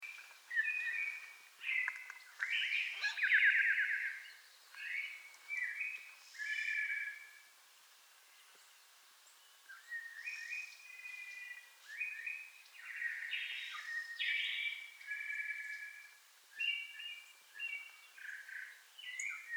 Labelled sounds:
White-throated Thrush (Turdus assimilis)
- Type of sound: song
- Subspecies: lygrus
- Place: Reserva de la Chara Pinta (Tufted Jay Preserve), Sinaloa, Mexico
- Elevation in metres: 2100
- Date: 2019-04-21 08:18